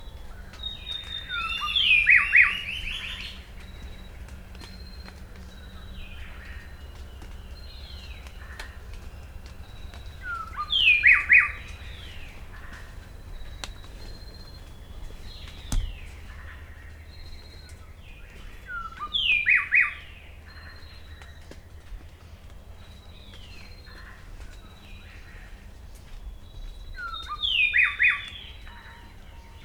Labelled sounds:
Moustached Wren (Pheugopedius genibarbis)
- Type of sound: song
- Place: Rio San Isidro, Santa Cruz, BO, Bolivia
- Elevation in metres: 250
- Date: 2006-07-30 07:00
- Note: track T878. Habitat: Riverine Guadua bamboo. Weather: Overcast. Perch height: 2m. Distance to observer: 5m. Id-ed by: Voice. Sex of main vocalizer: ?. Number vocalizing: 1